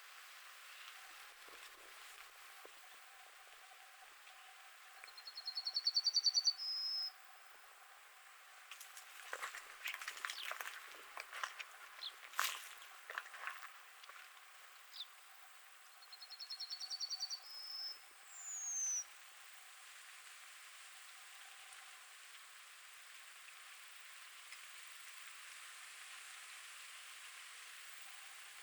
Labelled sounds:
Yellowhammer (Emberiza citrinella)
- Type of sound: song